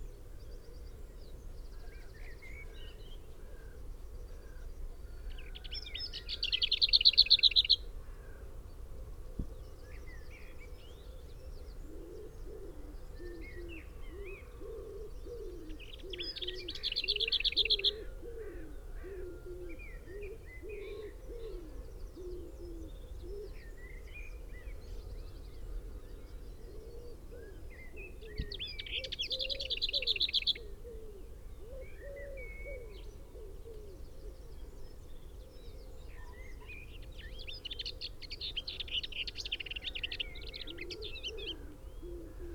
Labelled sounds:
Lesser Whitethroat (Curruca curruca)
- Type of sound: song